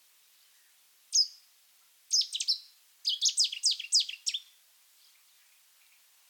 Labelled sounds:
Cetti's Warbler (Cettia cetti)
- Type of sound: song
- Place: Etang du Bagnes, Languedoc-Rousillon, France
- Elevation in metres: 0
- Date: 2020-04-23 20:10